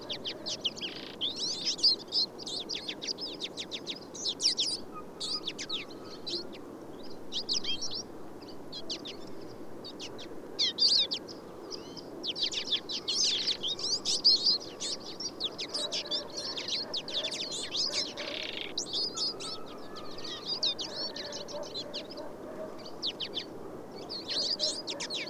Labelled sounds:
Twite (Linaria flavirostris)
- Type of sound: song